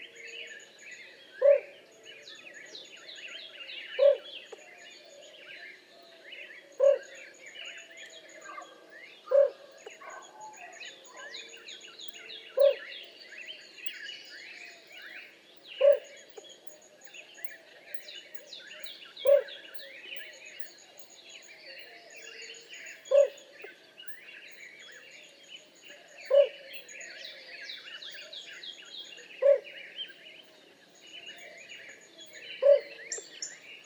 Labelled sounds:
Russet-crowned Motmot (Momotus mexicanus)
- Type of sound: call